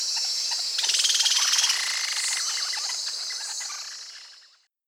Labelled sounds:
Sooty Antbird (Percnostola fortis)
- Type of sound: call
- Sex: female
- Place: Reserva Natural Palmarí, Rio Javarí, AM, Brazil
- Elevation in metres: 80
- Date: 2018-09-10 08:00